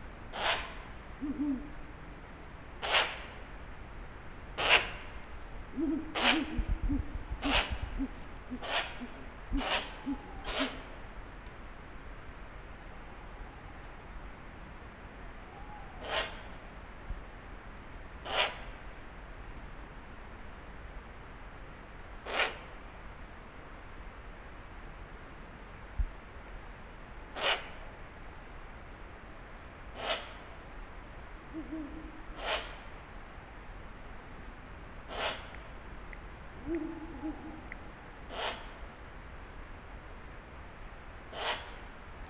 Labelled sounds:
Ural Owl (Strix uralensis)